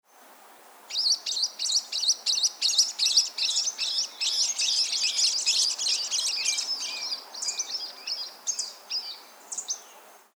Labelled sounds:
White-collared Swift (Streptoprocne zonaris)
- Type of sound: flight call
- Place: Reserva Rio Blanco, Aguas de Manizales, Manizales, Colombia
- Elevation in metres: 2200
- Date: 2017-02-03 16:49